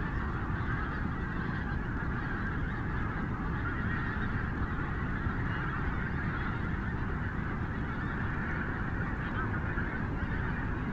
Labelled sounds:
Pink-footed Goose (Anser brachyrhynchus)